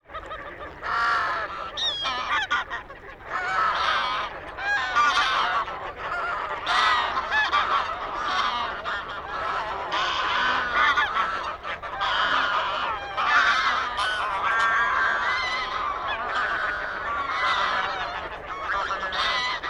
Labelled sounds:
Greylag Goose (Anser anser)
- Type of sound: call
- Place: East Chevington, Northumberland, England, United Kingdom
- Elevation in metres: 0
- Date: 2011-09-25 05:30
- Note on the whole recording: calls at large roost